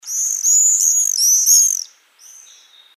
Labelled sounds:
Common Swift (Apus apus)
- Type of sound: call
- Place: D, NW, LEV, Opladen. Imbacher Weg, Garten und Gartenbrachen, Germany
- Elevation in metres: 80
- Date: 2019-06-30 16:30
- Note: Five calls of three birds flying around house with traditional nesting site